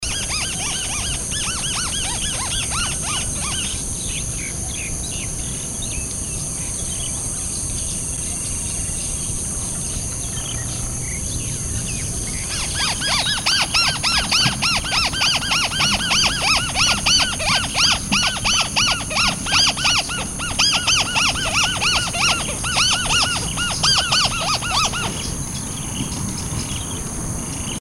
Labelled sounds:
White-browed Crake (Poliolimnas cinereus)
- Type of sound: call
- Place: Turut Track, Kranji Marshes, Singapore
- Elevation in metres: 10
- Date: 2019-07-10 08:00
- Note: A pair of birds were seen